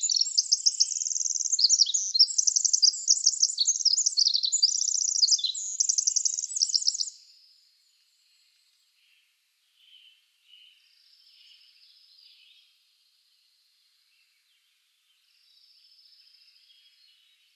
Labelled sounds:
Pacific Wren (Troglodytes pacificus)
- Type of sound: song